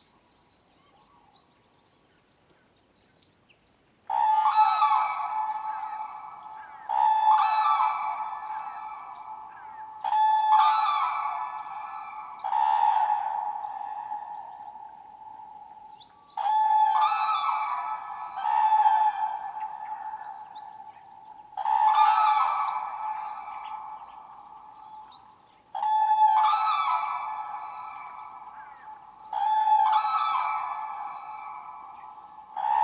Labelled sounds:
Common Crane (Grus grus)
- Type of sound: call